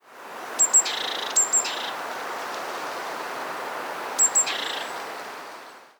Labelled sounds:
Great Tit (Parus major)
- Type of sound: alarm call
- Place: Puilaurens, Aude, Occitanie, France
- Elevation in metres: 950
- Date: 2021-01-16 10:35
- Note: High-pass filtered (1000Hz, 6dB). fr-2le + me66